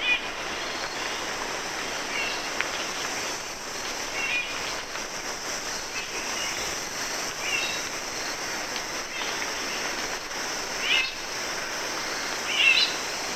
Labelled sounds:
Grey-eyed Bulbul (Iole propinqua)
- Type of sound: song